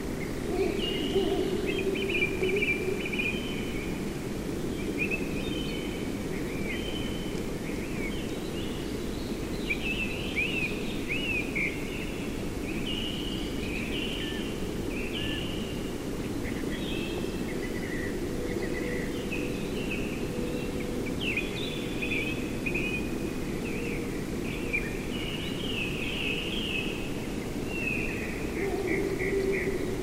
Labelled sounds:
Ural Owl (Strix uralensis)